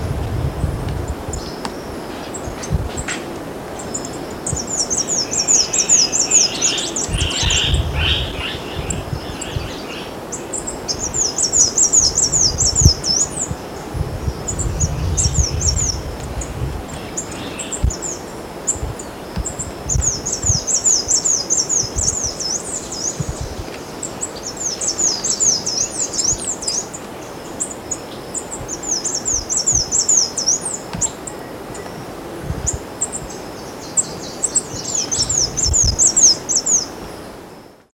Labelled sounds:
Capped Conebill (Conirostrum albifrons)
- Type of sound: song